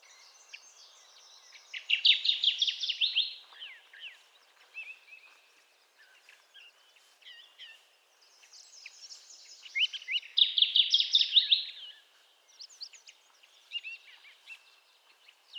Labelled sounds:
Kirtland's Warbler (Setophaga kirtlandii)
- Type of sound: song